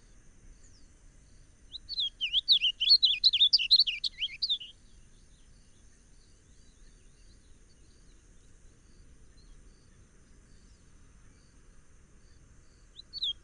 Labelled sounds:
Grey-crowned Yellowthroat (Geothlypis poliocephala)
- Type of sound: song